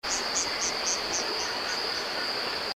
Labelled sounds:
Chestnut-collared Swift (Streptoprocne rutila)
- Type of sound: call
- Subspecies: brunnitorques
- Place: Finca Las Nubes, Guatemala
- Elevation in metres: 1200
- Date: 2013-03-06 15:30
- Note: Several birds gathering over the coffee factory before settling in for the night